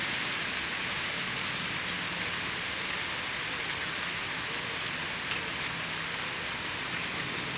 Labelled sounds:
Short-toed Treecreeper (Certhia brachydactyla)
- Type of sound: call
- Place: Les Bréviaires, Yvelines, Île-de-France, France
- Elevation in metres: 170
- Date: 2019-08-03 06:30